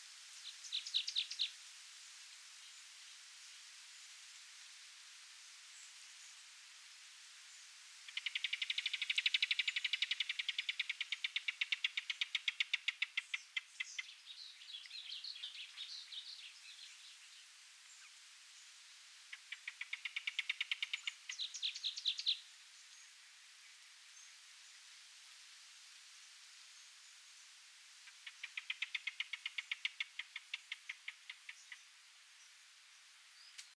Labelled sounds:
Canyon Towhee (Melozone fusca)
- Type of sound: song